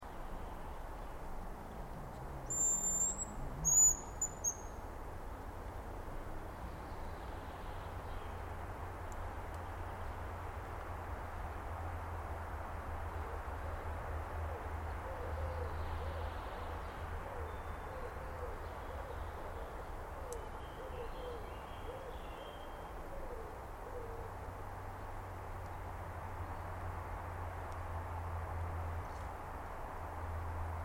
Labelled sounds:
Hazel Grouse (Tetrastes bonasia)
- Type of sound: song
- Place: Supraśl, białostocki, Podlaskie Voivodeship, Poland
- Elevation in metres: 150
- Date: 2013-05-05 14:00